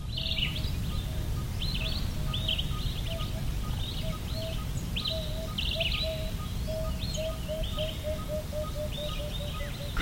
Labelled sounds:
Emerald-spotted Wood Dove (Turtur chalcospilos)
- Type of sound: call
- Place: Port Alfred (near Bathurst), Western District, Eastern Cape, South Africa
- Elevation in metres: 320
- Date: 2014-08-05 08:30